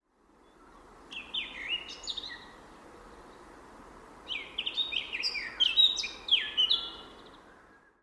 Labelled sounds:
Eurasian Blackcap (Sylvia atricapilla)
- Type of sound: song
- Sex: male
- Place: Estuário do Âncora, Caminha, Viana do Castelo, Portugal
- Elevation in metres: 0
- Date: 2022-08-08 19:26